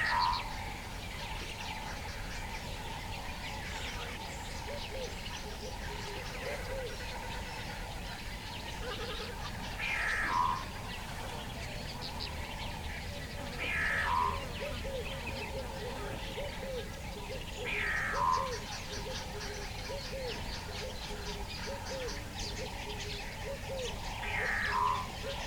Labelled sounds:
Tropical Boubou (Laniarius major)
- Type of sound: duet